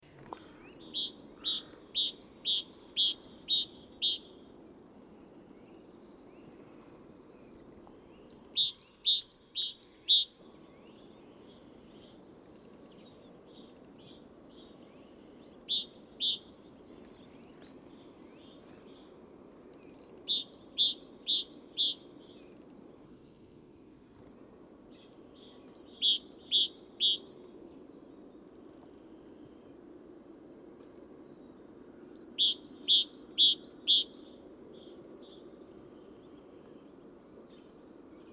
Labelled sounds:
Great Tit (Parus major)
- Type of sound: song
- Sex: male
- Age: adult
- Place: Helgøya, Ringsaker, Hedmark, Norway
- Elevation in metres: 280
- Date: 2022-02-07 09:36